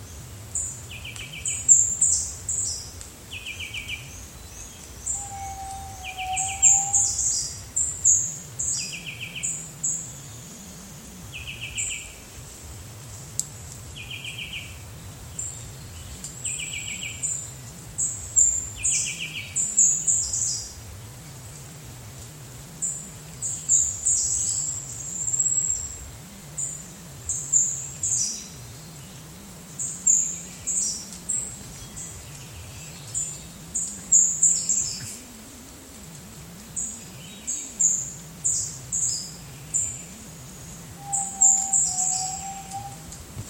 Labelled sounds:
Slaty-breasted Tinamou (Crypturellus boucardi)
- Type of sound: song